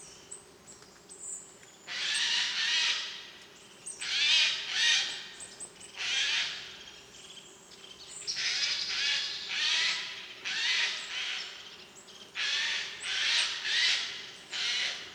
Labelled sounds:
Eurasian Jay (Garrulus glandarius)
- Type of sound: call